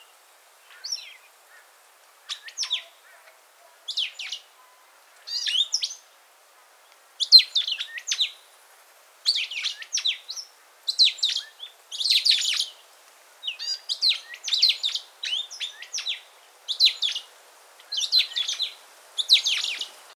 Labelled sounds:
Bristle-crowned Starling (Onychognathus salvadorii)
- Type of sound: call